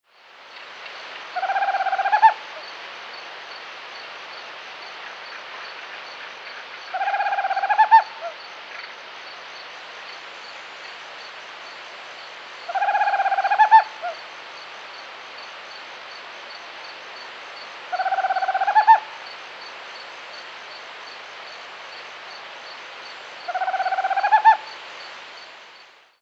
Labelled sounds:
Tropical Screech Owl (Megascops choliba)
- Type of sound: song
- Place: El Relincho, Ecilda Paulier, San Jose, Uruguay
- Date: 2004-01-20